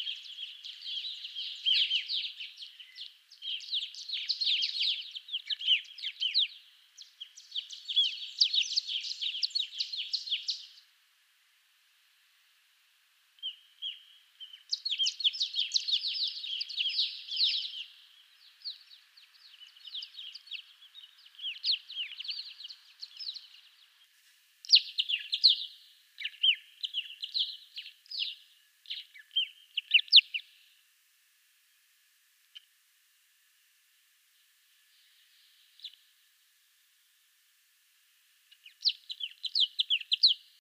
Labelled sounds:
Bolivian Blackbird (Oreopsar bolivianus)